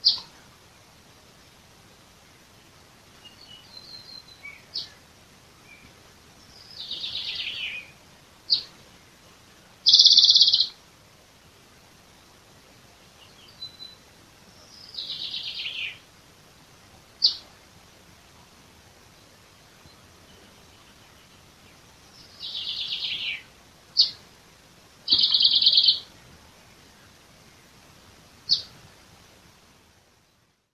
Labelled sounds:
Eastern Bonelli's Warbler (Phylloscopus orientalis)
- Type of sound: song